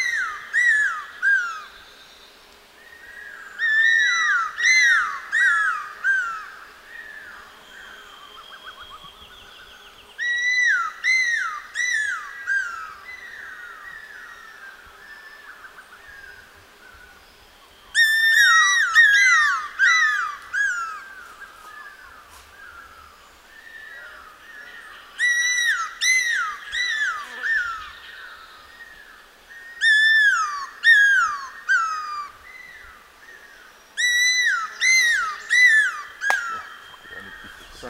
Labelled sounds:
Cuckoo Roller (Leptosomus discolor)